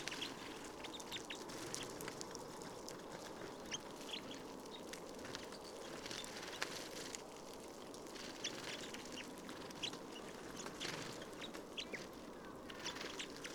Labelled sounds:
Red Crossbill (Loxia curvirostra)
- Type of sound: call